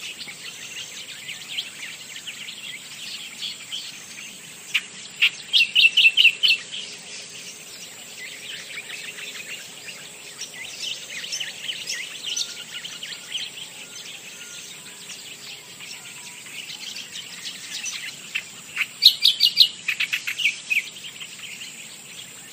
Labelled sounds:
Australian Reed Warbler (Acrocephalus australis)
- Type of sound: song